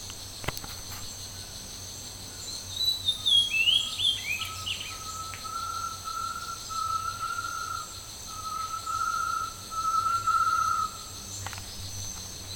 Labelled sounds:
Great Tinamou (Tinamus major)
- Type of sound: song
- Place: La Selva Biological Station, Costa Rica
- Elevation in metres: 50
- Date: 2018-03-12 06:30